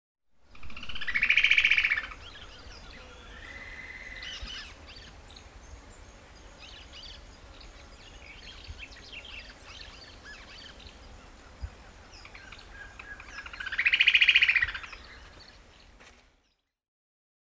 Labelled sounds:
Great Xenops (Megaxenops parnaguae)
- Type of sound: song
- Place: Caetité, Bahia., Brazil
- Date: 2010-11-26 8:00